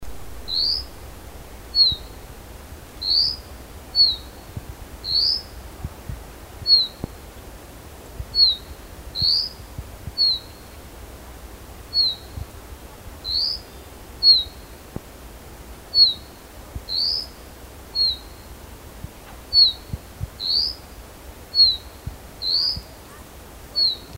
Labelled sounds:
Grey Bush Chat (Saxicola ferreus)
- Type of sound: call
- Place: Jungle Lore Birding Lodge, Pangot, Uttarakhand, India
- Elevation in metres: 2200
- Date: 2011-03-01
- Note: Calling from an exposed perch along the road below Pangot